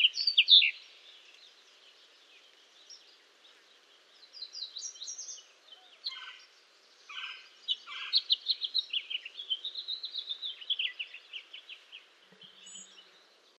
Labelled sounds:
House Finch (Haemorhous mexicanus)
- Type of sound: song